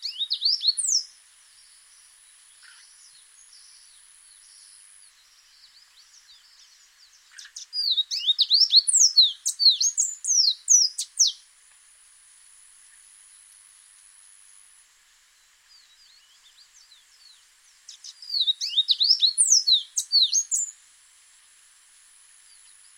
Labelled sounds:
Ruddy-breasted Seedeater (Sporophila minuta)
- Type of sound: song